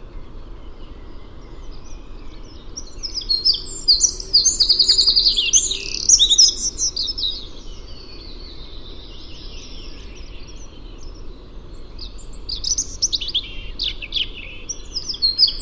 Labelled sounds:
Eurasian Wren (Troglodytes troglodytes)
- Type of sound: song